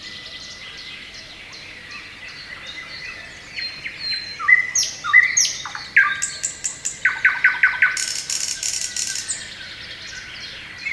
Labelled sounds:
Thrush Nightingale (Luscinia luscinia)
- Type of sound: song